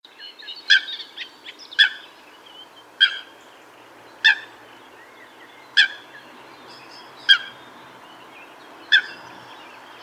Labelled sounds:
Eurasian Coot (Fulica atra)
- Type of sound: call
- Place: Geel, Antwerpen, Vlaanderen, Belgium
- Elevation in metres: 20
- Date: 2020-05-02 21:10